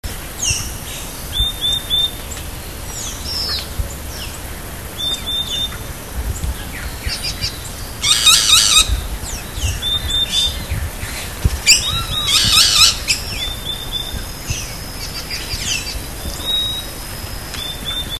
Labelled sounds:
Finsch's Euphonia (Euphonia finschi)
- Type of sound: song
- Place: Belwaarde, Suriname
- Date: 2005-08-07
- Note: sweet triplets